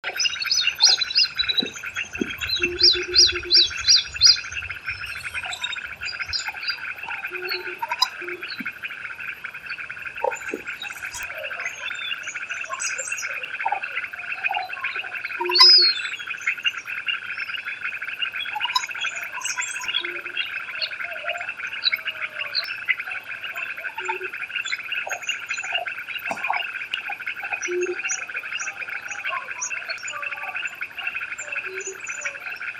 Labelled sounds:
Nacunda Nighthawk (Chordeiles nacunda)
- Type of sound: flight call, song
- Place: Piscicultura - Goiânia, Goiânia, Goiás, Brazil
- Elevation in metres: 700
- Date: 2018-09-07 06:00